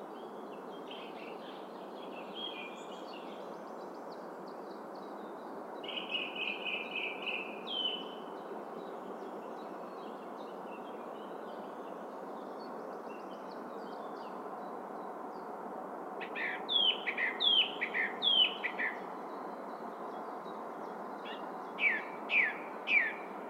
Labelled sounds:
Song Thrush (Turdus philomelos)
- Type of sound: song